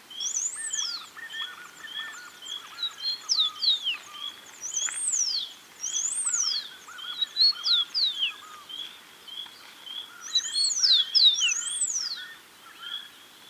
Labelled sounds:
Blue Finch (Porphyrospiza caerulescens)
- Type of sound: song